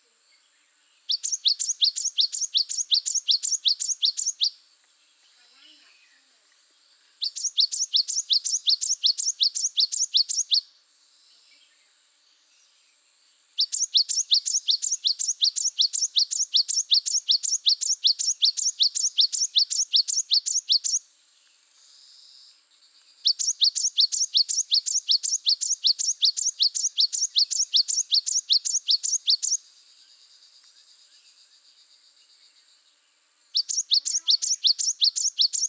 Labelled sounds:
Japanese Tit (Parus minor)
- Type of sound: song
- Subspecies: commixtus
- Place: Pak Sha O, Sai Kung District, New Territories, Hong Kong, China
- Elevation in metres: 70
- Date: 2020-04-07 16:00